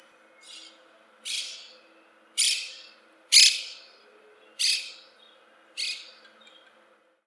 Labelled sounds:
Monk Parakeet (Myiopsitta monachus)
- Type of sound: call, flight call
- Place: El Prat de Llobregat, Spain
- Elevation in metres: -1840
- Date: 2019-11-19 08:00